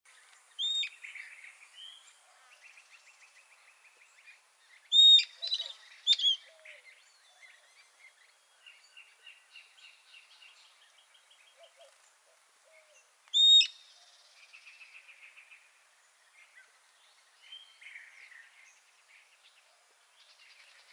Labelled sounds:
Northern Beardless Tyrannulet (Camptostoma imberbe)
- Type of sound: call, interaction calls
- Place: Puente San Nicolas, Carretera 16-La Colorada a Yécora, Sonora, Mexico
- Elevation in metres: 600
- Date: 2006-07-12 10:50